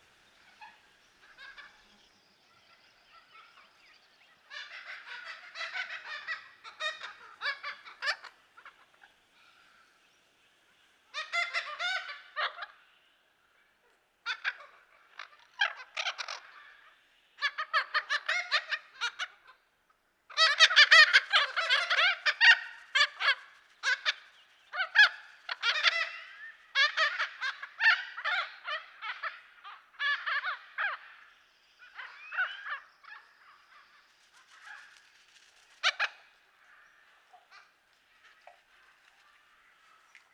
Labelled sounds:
Maroon-fronted Parrot (Rhynchopsitta terrisi)
- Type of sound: call